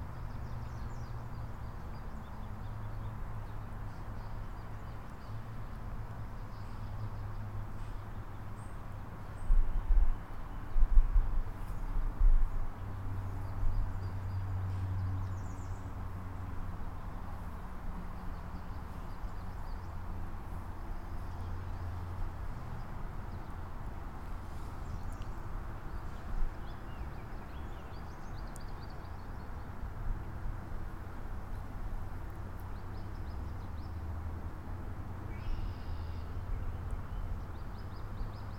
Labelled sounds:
American Redstart (Setophaga ruticilla)
- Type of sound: song